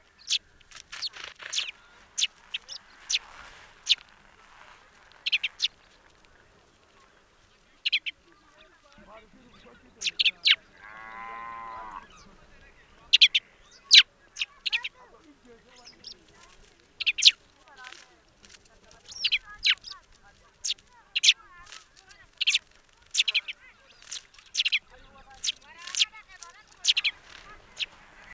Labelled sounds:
Shelley's Sparrow (Passer shelleyi)
- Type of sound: call